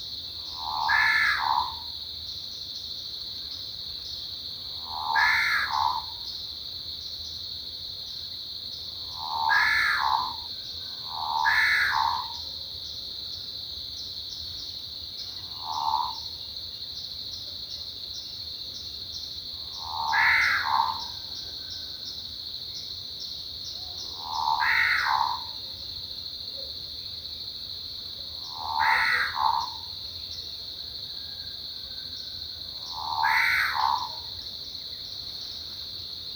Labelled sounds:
East Coast Boubou (Laniarius sublacteus)